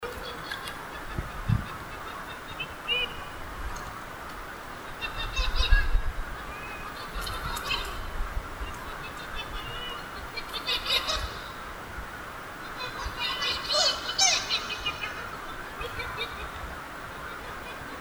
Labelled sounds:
Magellanic Woodpecker (Campephilus magellanicus)
- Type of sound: call
- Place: PN Tierra del Fuego, Tierra del Fuego, Argentina
- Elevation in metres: 100
- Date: 2016-03-16 16:00